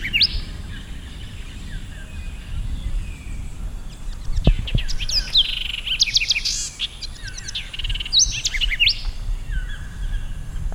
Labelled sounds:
House Wren (Troglodytes aedon)
- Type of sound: song